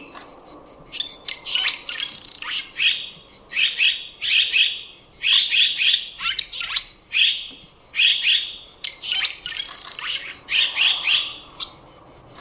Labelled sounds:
Red-rumped Swallow (Cecropis daurica)